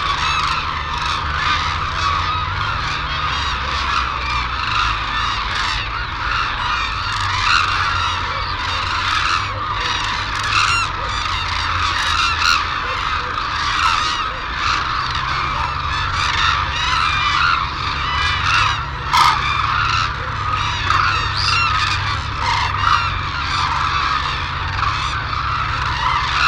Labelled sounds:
Hooded Crane (Grus monacha)